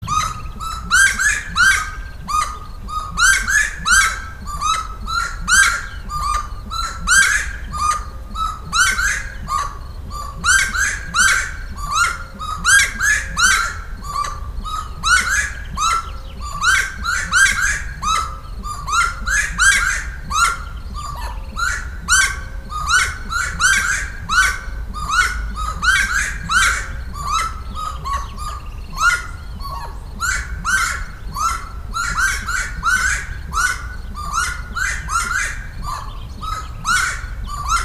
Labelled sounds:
Slaty-breasted Wood Rail (Aramides saracura)
- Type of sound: duet
- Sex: female, male
- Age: adult
- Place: Ulbra - Campus Torres, Torres, Rio Grande do Sul, Brazil
- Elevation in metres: 0
- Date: 2022-10-10 08:34